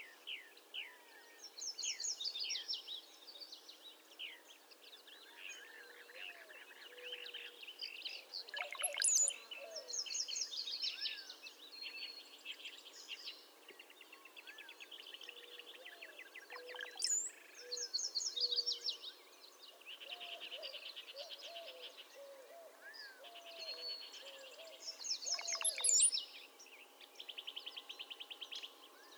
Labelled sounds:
Brown-headed Cowbird (Molothrus ater)